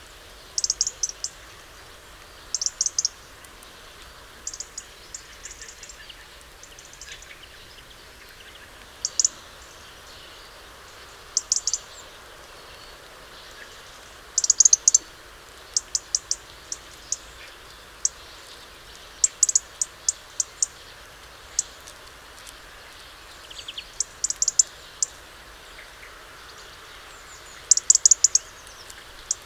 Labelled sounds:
European Robin (Erithacus rubecula)
- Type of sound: call